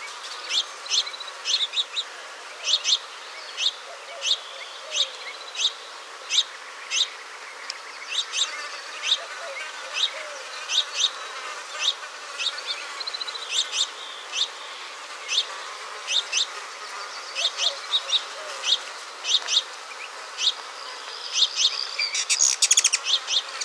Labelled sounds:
House Finch (Haemorhous mexicanus)
- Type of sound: song